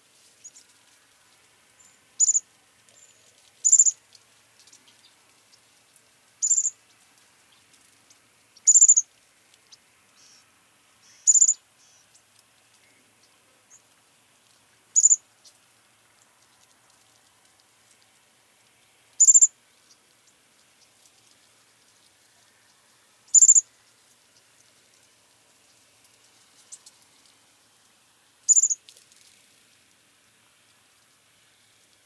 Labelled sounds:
American Bushtit (Psaltriparus minimus)
- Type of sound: call